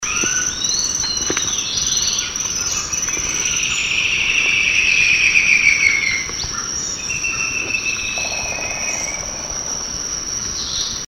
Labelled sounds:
Plain-brown Woodcreeper (Dendrocincla fuliginosa)
- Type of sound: song
- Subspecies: ridgwayi
- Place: Guayas: Río California, Ecuador
- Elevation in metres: 200
- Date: 1992-07-14 06:55